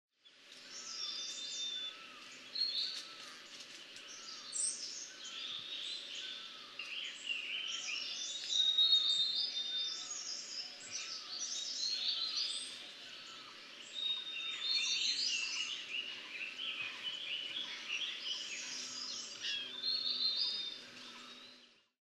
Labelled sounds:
Dark-sided Thrush (Zoothera marginata)
- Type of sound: call
- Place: Sattal, Nainital, Uttarakhand, India
- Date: 2019-04-15 08:00
- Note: ID certainty 60%. These whistles were heard just before we saw this species (which is obviously rare here)